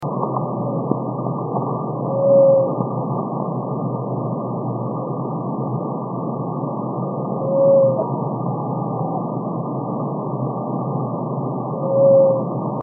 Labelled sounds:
Grey-fronted Dove (Leptotila rufaxilla)
- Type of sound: song
- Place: Finca San Jorge, Morelia/Caquetá, Colombia
- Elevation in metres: 240
- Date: 2020-04-17 16:30